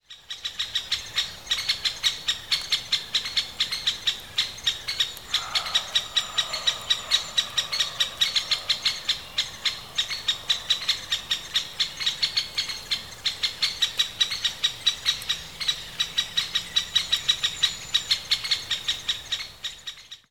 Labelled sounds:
Great Spotted Woodpecker (Dendrocopos major)
- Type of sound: alarm call
- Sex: female, male
- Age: adult
- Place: Gmina Świdnica (near Witoszów Górny), Powiat świdnicki, Dolnośląskie, Poland
- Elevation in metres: 440
- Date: 2021-05-28 01:30
- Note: Birds alarming close to the nest site